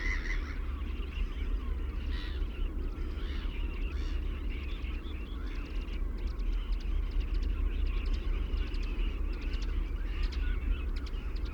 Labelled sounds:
Black-headed Gull (Chroicocephalus ridibundus)